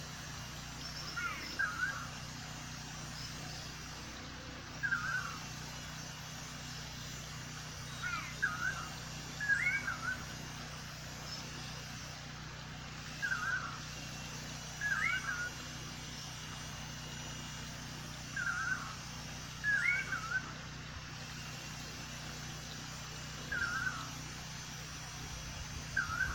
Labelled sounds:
Lance-tailed Manakin (Chiroxiphia lanceolata)
- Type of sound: song
- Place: El Valle de Antón, Coclé Province, Panama
- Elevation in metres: 600
- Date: 2021-03-20 10:21
- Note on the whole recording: CIcadas, a generator, wind, and a creek were the background noises here